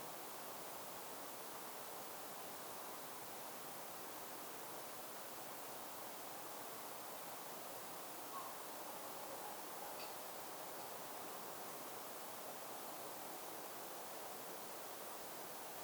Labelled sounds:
Eurasian Bittern (Botaurus stellaris)
- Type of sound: flight call